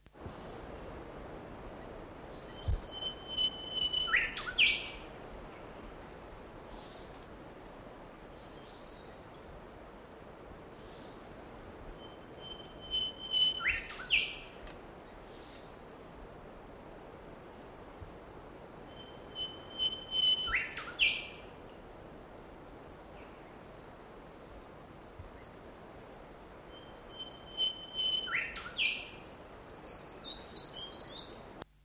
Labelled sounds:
Yellow-throated Whistler (Pachycephala macrorhyncha)
- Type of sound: song
- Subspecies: calliope
- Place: Lore, East Timor
- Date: 2005-05-11